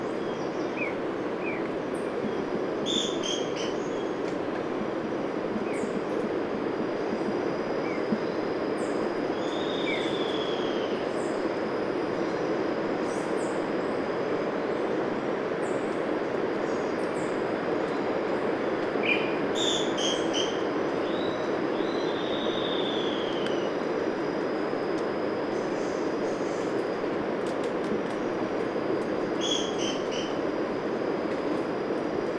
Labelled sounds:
Scale-crested Pygmy Tyrant (Lophotriccus pileatus)
- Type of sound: song
- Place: Camino Shueller, Yulitunqui, Pozuzo, Pasco, Peru
- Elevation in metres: 1000
- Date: 2010-08-24 8:09